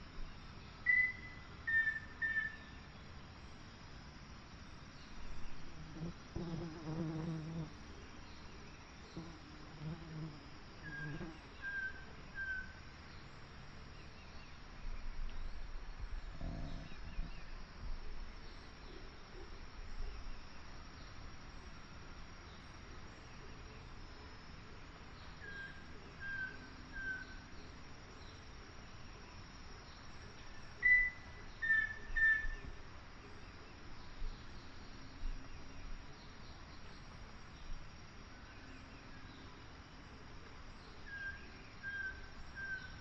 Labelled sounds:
Black-faced Antthrush (Formicarius analis)
- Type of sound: call
- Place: Agua Salud Project, Colón, Panama
- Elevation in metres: 150
- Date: 2014-09-14 08:00
- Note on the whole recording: Seems to be call and response between two birds. Recorded in young secondary forest (<35 years-old)